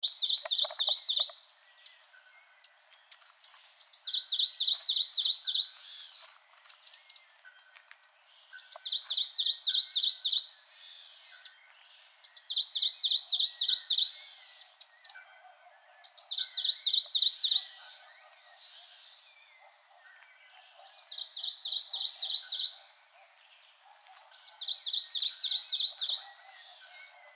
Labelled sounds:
Rufous-crowned Greenlet (Hylophilus poicilotis)
- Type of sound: song
- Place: São Luiz do Paraitinga, São Paulo, Brazil
- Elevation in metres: 1000
- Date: 2011-11-13 11:30